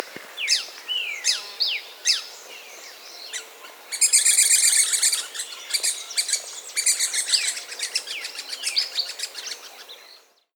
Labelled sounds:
Red-rumped Woodpecker (Veniliornis kirkii)
- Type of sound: song
- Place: Mana Dulce, Cundinamarca, Colombia
- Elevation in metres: 380
- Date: 2020-04-17 08:00
- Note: chasing calls of a pair, same ind. as XC552718